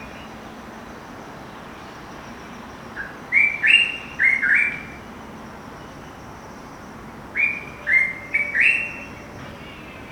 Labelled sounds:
Dark-capped Bulbul (Pycnonotus tricolor)
- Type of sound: song